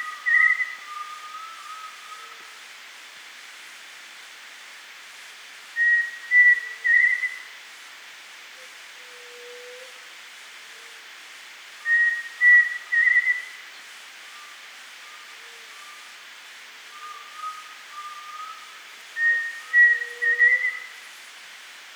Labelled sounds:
Pheasant Cuckoo (Dromococcyx phasianellus)
- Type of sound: song